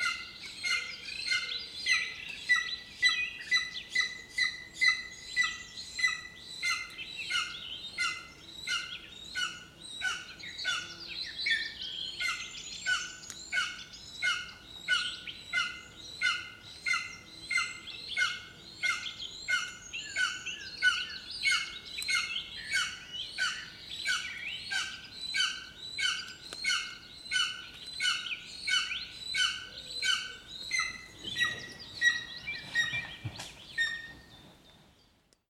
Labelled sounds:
Golden Eagle (Aquila chrysaetos)